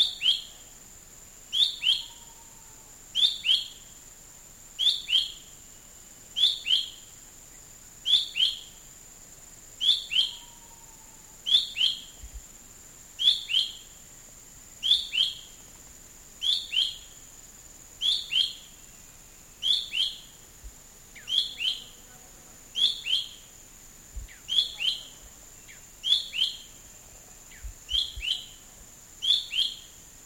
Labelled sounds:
Malaysian Hawk-Cuckoo (Hierococcyx fugax)
- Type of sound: song